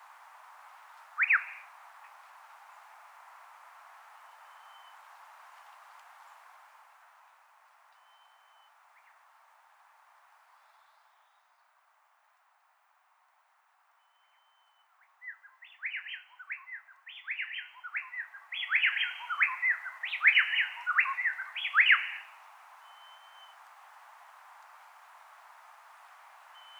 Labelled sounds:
Plain-tailed Wren (Pheugopedius euophrys)
- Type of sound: call, song
- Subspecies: longipes
- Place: Cuyuja (near Mospa), Quijos, Napo, Ecuador
- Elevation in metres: 2800
- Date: 2016-02-01 08:00